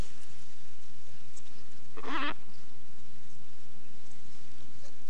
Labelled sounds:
Glossy Ibis (Plegadis falcinellus)
- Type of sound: flight call
- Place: Tacumshane, Wexford, County Wexford, Ireland
- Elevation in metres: 0
- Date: 2022-09-17 08:00